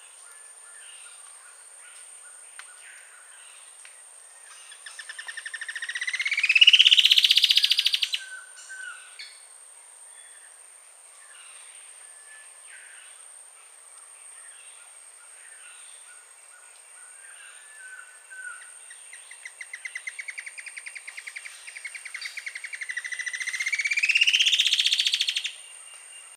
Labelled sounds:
Striped Woodcreeper (Xiphorhynchus obsoletus)